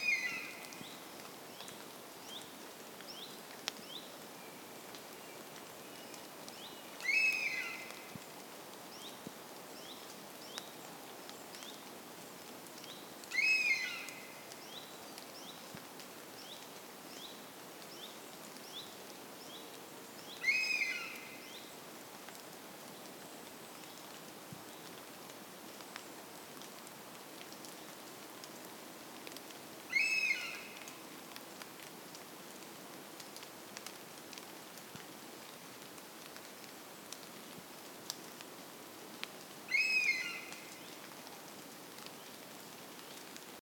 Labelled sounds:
European Honey Buzzard (Pernis apivorus)
- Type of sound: call